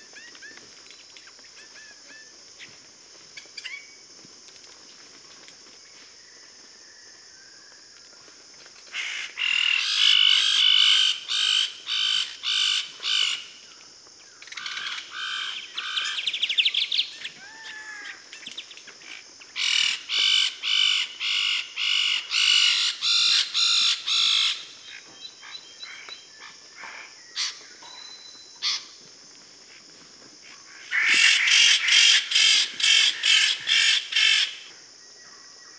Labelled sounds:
Standardwing (Semioptera wallacii)
- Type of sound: song